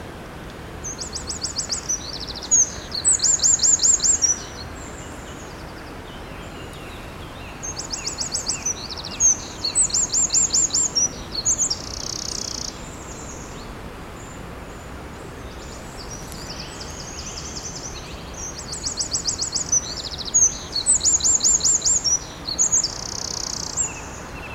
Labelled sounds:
Eurasian Wren (Troglodytes troglodytes)
- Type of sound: song
- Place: Vila Real, Vila Real, Portugal
- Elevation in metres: 500
- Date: 2017-02-23 09:00